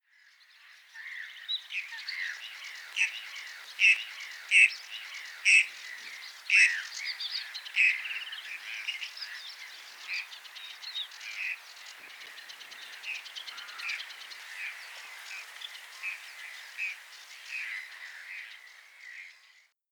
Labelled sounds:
Whiskered Tern (Chlidonias hybrida)
- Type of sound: flight call, song
- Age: adult
- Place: Onnerpolder, Zuidlaardermeer, Netherlands
- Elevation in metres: 0
- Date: 2023-05-19 10:30